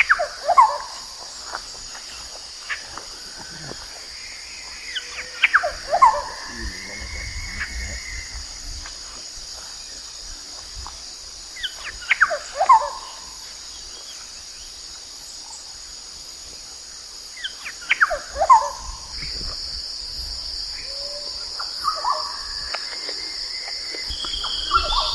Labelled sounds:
Dusky-brown Oriole (Oriolus phaeochromus)
- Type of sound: song